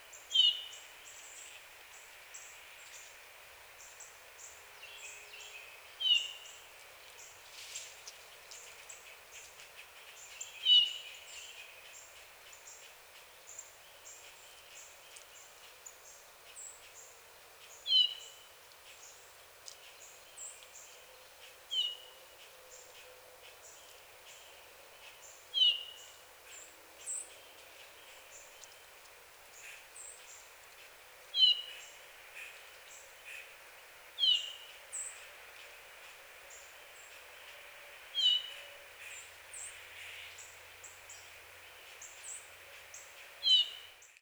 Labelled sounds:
Hermit Thrush (Catharus guttatus)
- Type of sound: flight call